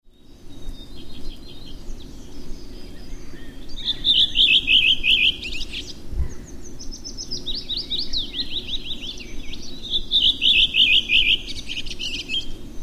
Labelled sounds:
Redwing (Turdus iliacus)
- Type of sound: song
- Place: Airport Hotel Oulu, Vihiluoto 10, 90440 Kempele, Finland
- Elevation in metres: 0
- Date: 2011-05-30 02:34